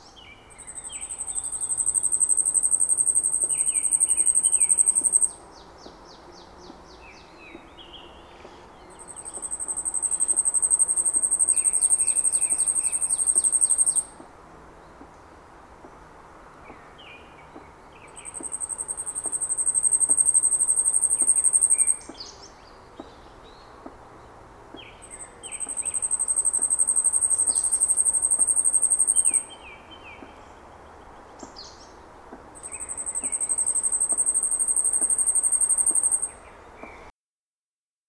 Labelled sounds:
Asian Stubtail (Urosphena squameiceps)
- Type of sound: song